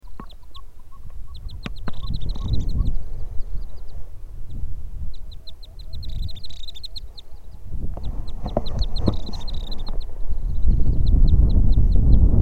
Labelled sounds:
Buff-winged Cinclodes (Cinclodes fuscus)
- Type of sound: song
- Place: Reserva 25 de Mayo (El Calafate), Santa Cruz, Argentina
- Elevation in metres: 800
- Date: 2016-12-13 00:00